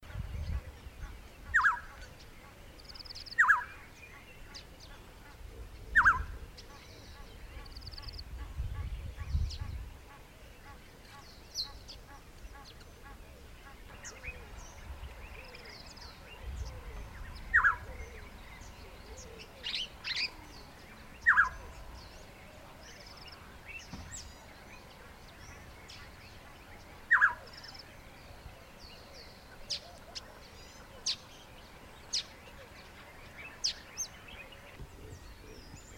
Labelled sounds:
Black-headed Gonolek (Laniarius erythrogaster)
- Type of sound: song
- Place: Mweya, Queen Elizabeth National Park, Kasese, Western Region, Uganda
- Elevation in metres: 950
- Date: 2018-01-28 07:00